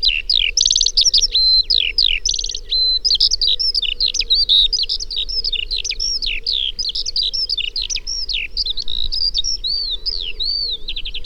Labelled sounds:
Eurasian Skylark (Alauda arvensis)
- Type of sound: song